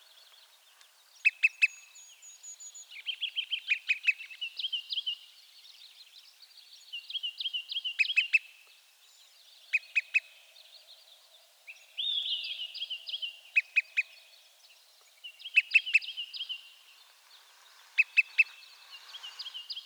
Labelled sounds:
Olive-sided Flycatcher (Contopus cooperi)